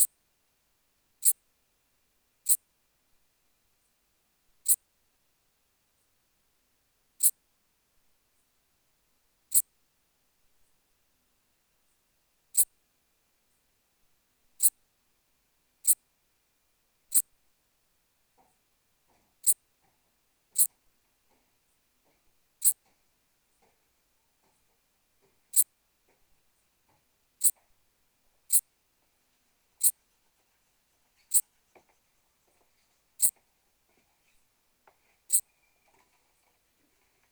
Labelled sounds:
Greek Marbled Bush-cricket (Eupholidoptera megastyla)